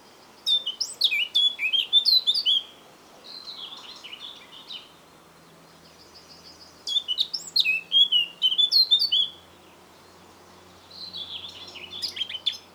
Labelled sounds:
Eurasian Blackcap (Sylvia atricapilla)
- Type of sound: song